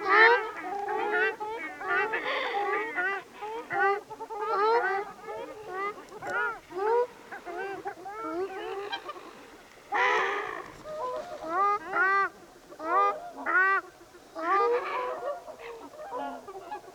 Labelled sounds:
Ruddy Shelduck (Tadorna ferruginea)